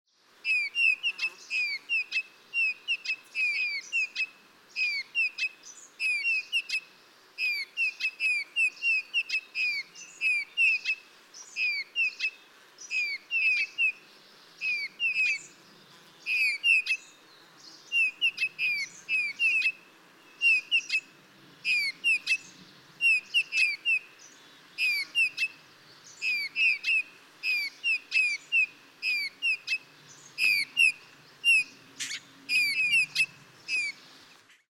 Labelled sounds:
Grey-headed Bullfinch (Pyrrhula erythaca)
- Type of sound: call
- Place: Beishan National Forest Park, Qinghai, China
- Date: 2019-07-06 17:00